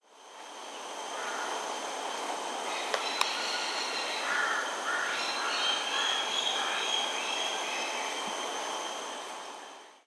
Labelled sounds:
Oriental Pied Hornbill (Anthracoceros albirostris)
- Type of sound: call
- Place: Singapore
- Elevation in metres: 10
- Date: 2014-03-12 09:00